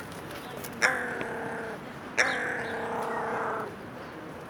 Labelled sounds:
Carrion Crow (Corvus corone)
- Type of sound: call
- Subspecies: corone
- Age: adult
- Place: Paris, Arrondissement de Paris, Île-de-France, France
- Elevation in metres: 40
- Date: 2020-02-25 12:00
- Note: Elongated call given by a crow at a feeding opportunity in a public park. Distance: <5m Edits: -6dB HPF at 500 Hz Equipment: Olympus LS-11 (internal mics)